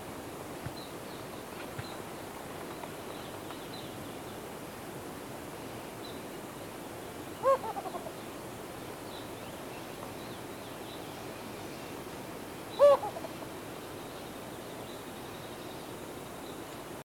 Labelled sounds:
Jocotoco Antpitta (Grallaria ridgelyi)